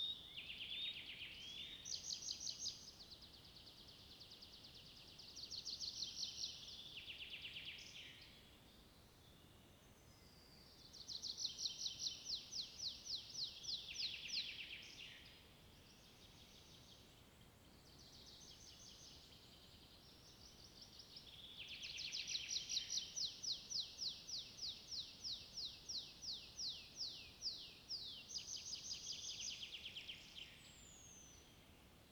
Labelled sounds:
Tree Pipit (Anthus trivialis)
- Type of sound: song